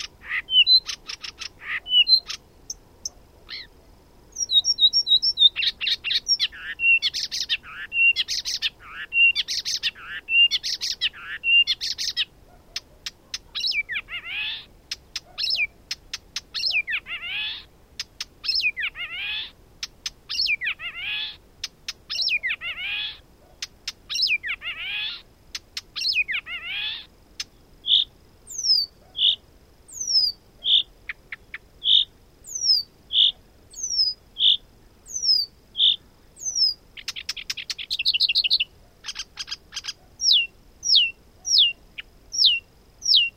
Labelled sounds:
Blyth's Reed Warbler (Acrocephalus dumetorum)
- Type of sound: song